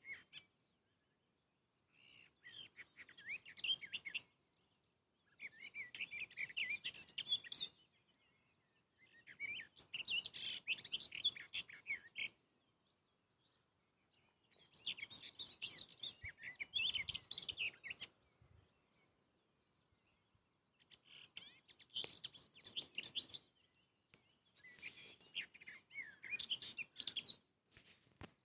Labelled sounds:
Garden Warbler (Sylvia borin)
- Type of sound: song